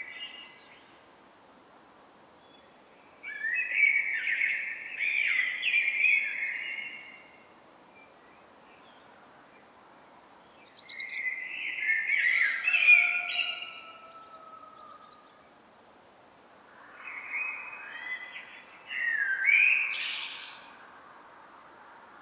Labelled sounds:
Common Blackbird (Turdus merula)